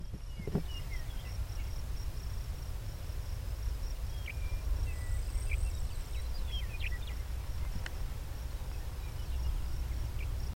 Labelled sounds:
Grasshopper Sparrow (Ammodramus savannarum)
- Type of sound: song
- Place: Bowdoin National Wildlife Refuge, Phillips Co., Montana, United States
- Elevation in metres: 700
- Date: 2015-05-29 11:58